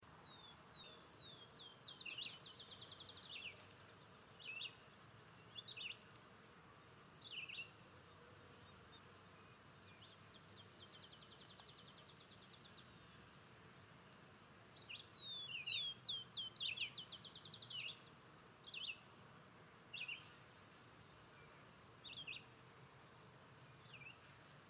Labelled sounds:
Grasshopper Sparrow (Ammodramus savannarum)
- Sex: male
- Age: adult
- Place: Woodmont Orchard Hollis, Hillsborough County, New Hampshire, United States
- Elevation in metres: 120
- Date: 2020-06-23 13:00